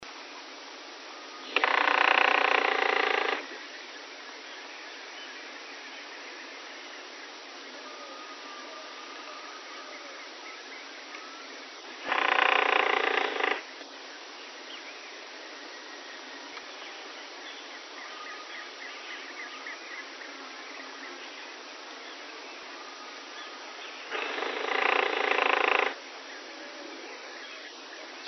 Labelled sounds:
Kaempfer's Woodpecker (Celeus obrieni)
- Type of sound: drumming
- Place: barra do rio Xavante, Dueré, Tocantins, Brazil
- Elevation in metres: 190
- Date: 2011-10-07 17:00